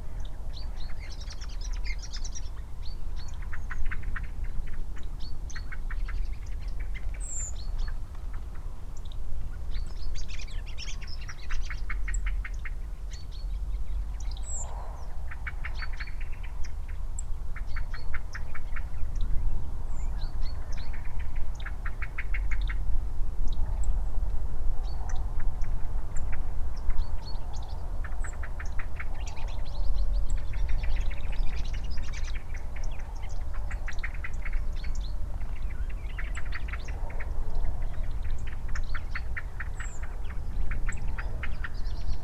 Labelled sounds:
Common Blackbird (Turdus merula)